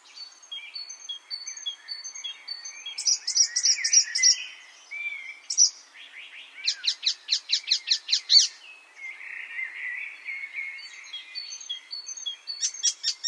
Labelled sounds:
Icterine Warbler (Hippolais icterina)
- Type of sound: song